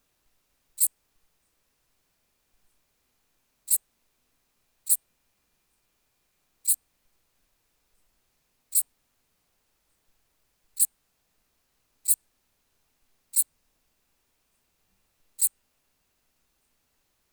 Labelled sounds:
Greek Marbled Bush-cricket (Eupholidoptera megastyla)